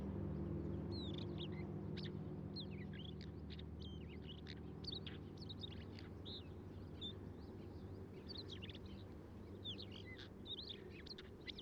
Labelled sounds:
Red-tailed Wheatear (Oenanthe chrysopygia)
- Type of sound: song
- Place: Sharjah, Sharjah, United Arab Emirates
- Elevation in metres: 10
- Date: 2023-01-30 10:00